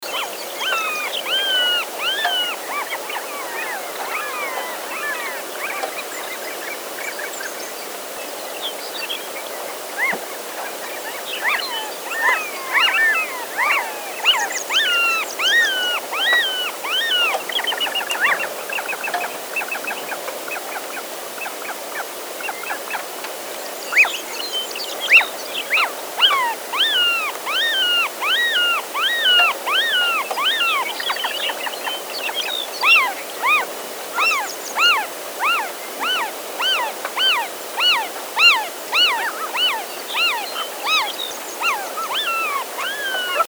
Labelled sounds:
Long-tailed Jaeger (Stercorarius longicaudus)
- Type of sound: flight call
- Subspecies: pallescens
- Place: Mile 37 Ridge, Teller Highway, Nome Census Area, Alaska, United States
- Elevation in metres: 300
- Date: 2015-06-03 06:20